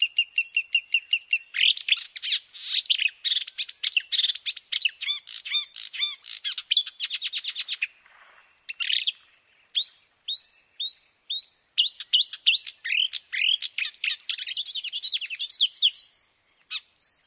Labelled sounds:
Marsh Warbler (Acrocephalus palustris)